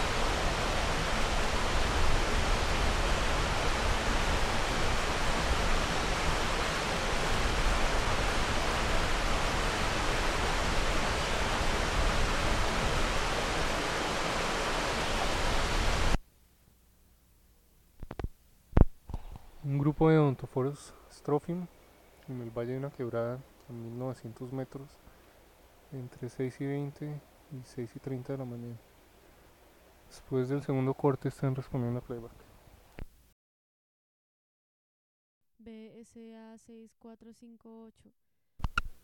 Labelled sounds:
Gorgeted Wood Quail (Odontophorus strophium)